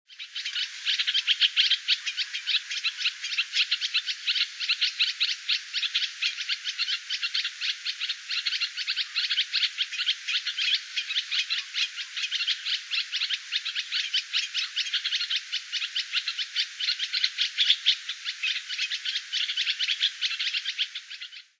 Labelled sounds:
Common Bulbul (Pycnonotus barbatus)
- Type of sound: alarm call
- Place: 6km south of Erfoud, Morocco
- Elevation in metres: 800
- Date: 2011-01-06 07:30